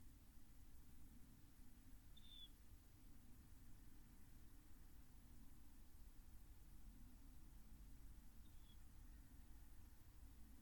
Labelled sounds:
Dunlin (Calidris alpina)
- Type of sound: nocturnal flight call
- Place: Great Britain (near Dinnington), South Yorkshire, England, United Kingdom
- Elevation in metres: 110
- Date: 2020-08-31 23:52